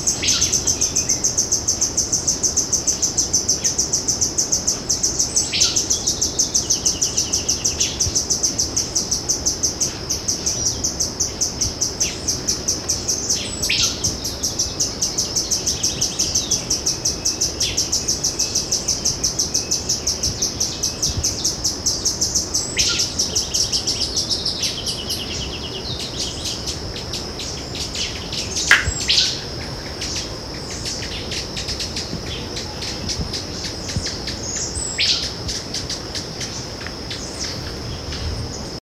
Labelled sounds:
Rufous-tailed Hummingbird (Amazilia tzacatl)
- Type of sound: call